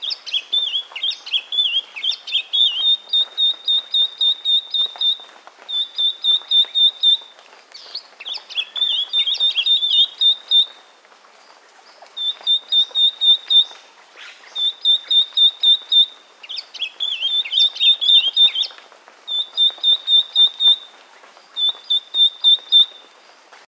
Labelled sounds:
Olivaceous Greenlet (Hylophilus olivaceus)
- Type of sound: song